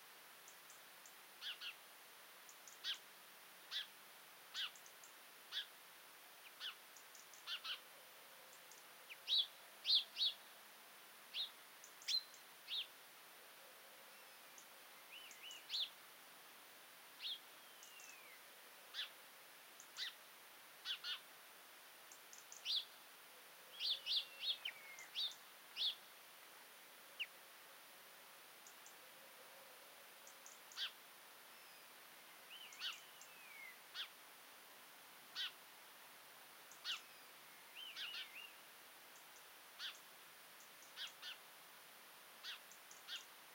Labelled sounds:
House Sparrow (Passer domesticus)
- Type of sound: song